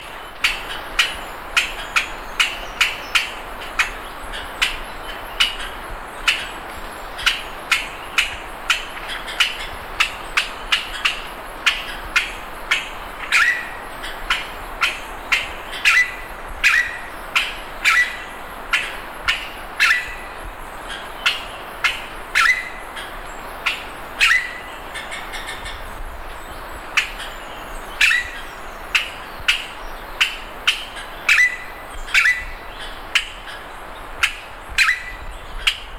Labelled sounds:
Dusky-green Oropendola (Psarocolius atrovirens)
- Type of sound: call
- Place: Chapare road, Cochabamba, Bolivia
- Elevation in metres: 1000
- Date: 1994-12-28 07:00
- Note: ID certainty 100%. (Archiv. tape 26 side B track 43 seq. B)